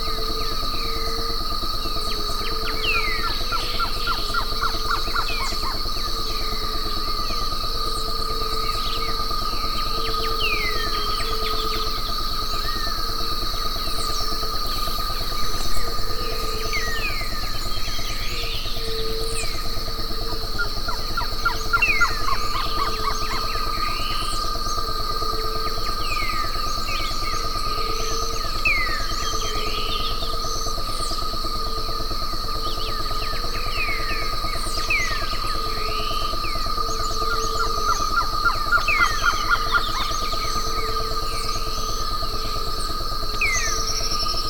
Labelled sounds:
Surucua Trogon (Trogon surrucura)
- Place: General Obligado, Santa Fe, Argentina
- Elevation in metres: 50
- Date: 2022-01-11 06:00